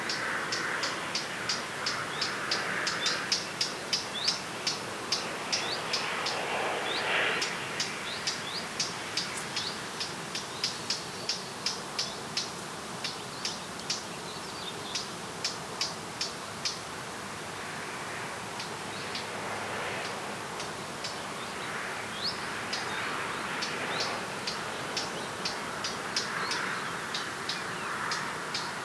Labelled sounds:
Eurasian Blackcap (Sylvia atricapilla)
- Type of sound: call
- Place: Conceição de Tavira, Tavira, Faro, Portugal
- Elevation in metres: 70
- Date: 2019-02-17 08:52